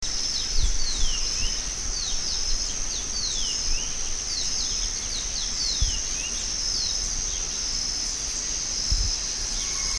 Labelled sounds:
Azure-shouldered Tanager (Thraupis cyanoptera)
- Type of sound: song
- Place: RPPN Prima Luna, Nova Trento, Santa Catarina, Brazil
- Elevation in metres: 500
- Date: 2010-01-20